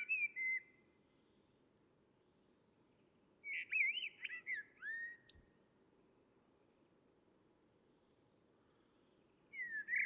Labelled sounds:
Common Blackbird (Turdus merula)
- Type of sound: song